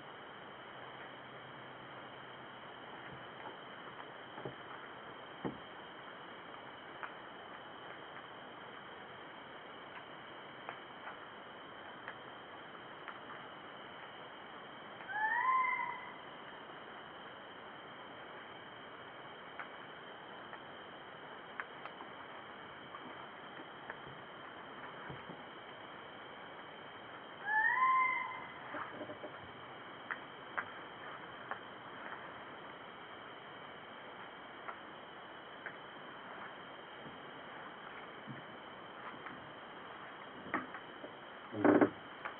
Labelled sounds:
Mottled Owl (Strix virgata)
- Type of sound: call